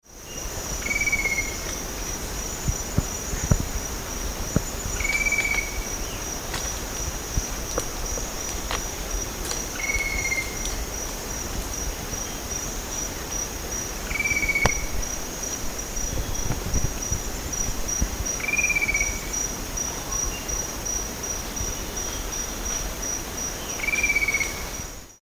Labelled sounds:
Zimmer's Tody-Tyrant (Hemitriccus minimus)
- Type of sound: song
- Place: Peru Allpahuayo-Mishana Reserve, Loreto, Peru
- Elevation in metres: 120
- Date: 2011-08-05 9:12